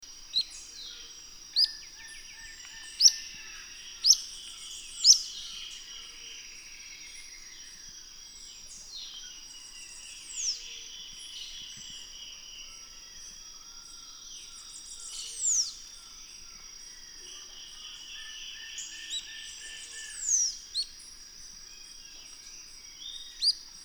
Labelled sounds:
Olive-faced Flatbill (Tolmomyias viridiceps)
- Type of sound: song
- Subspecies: viridiceps
- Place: El Para, east of Archidona, Napo, Ecuador
- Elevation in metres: 250
- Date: 2011-01-14 06:50